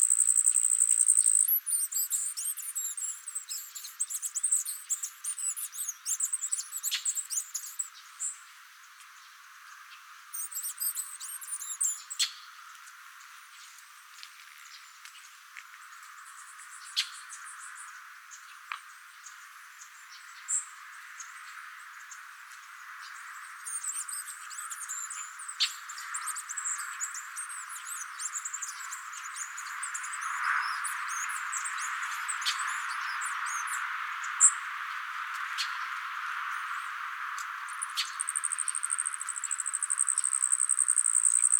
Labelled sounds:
Bee Hummingbird (Mellisuga helenae)